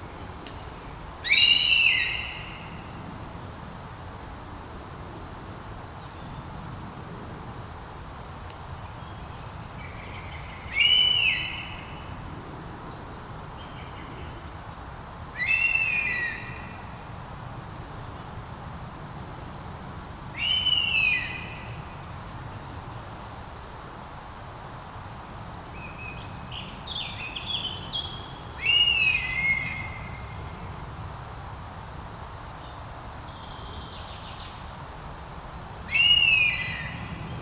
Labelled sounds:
European Honey Buzzard (Pernis apivorus)